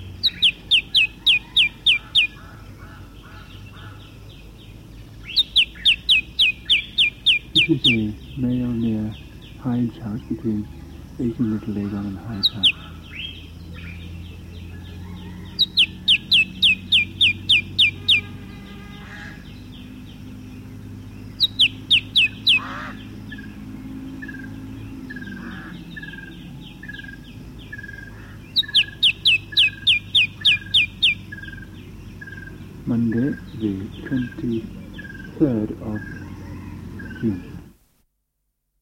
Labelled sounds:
Splendid Sunbird (Cinnyris coccinigastrus)
- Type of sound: song